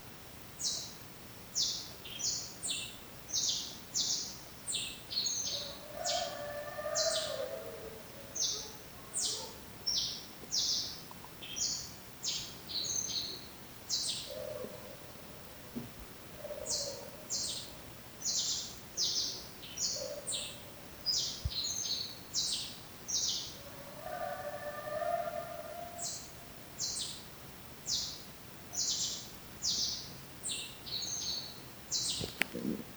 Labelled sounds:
Saffron Finch (Sicalis flaveola)
- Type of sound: dawn song